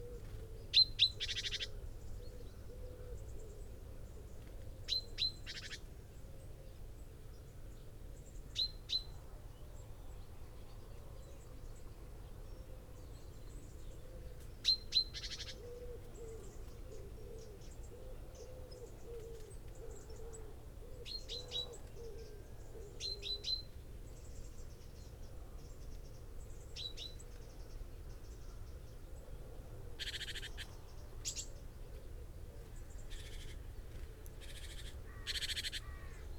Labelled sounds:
Great Tit (Parus major)
- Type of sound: call